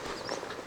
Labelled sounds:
Hume's Leaf Warbler (Phylloscopus humei)
- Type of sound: call
- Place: Urdgol, Chandmani, Khovd, Mongolia
- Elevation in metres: 1700
- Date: 2022-08-30 09:00